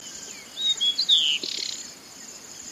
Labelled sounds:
Pied Bush Chat (Saxicola caprata)
- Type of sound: Song
- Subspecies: pyrrhonotus
- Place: Assalaino, Lautem, East Timor
- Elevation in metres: 450
- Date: 2004-11-26 18:00